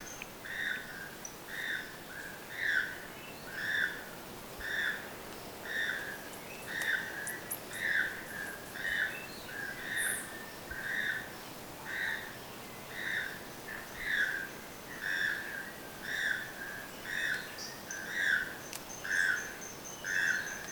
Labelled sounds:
Choco Toucan (Ramphastos brevis)
- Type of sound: song
- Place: Reserva Natural río Ñambí, Vereda el Barro, Altaquer, Barbacoas, Nariño., Colombia
- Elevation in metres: 1150
- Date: 2014-01-27 08:36
- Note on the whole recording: Distance: 30 m to mic. ID accurancy: 100%. Habitat: Canopy of low montane rain forest border. Code: NAMBI _1475. TASCAM DR 100 MKII with Sennheiser ME 66